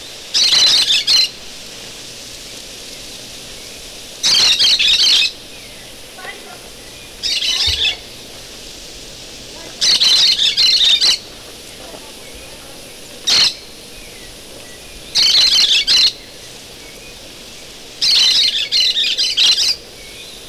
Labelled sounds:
Orange-chinned Parakeet (Brotogeris jugularis)
- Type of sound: song?
- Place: Dominical, Costa Rica
- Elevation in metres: 30
- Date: 1992-03-27